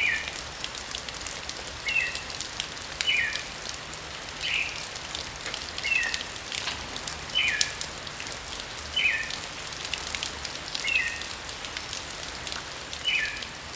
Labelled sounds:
Red-legged Thrush (Turdus plumbeus)
- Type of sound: song